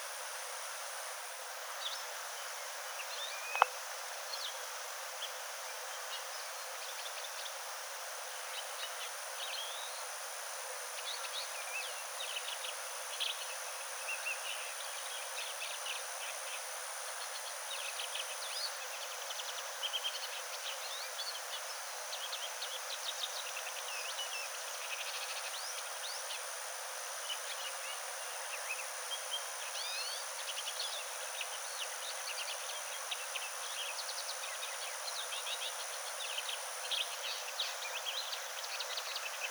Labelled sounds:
Black-headed Siskin (Spinus notatus)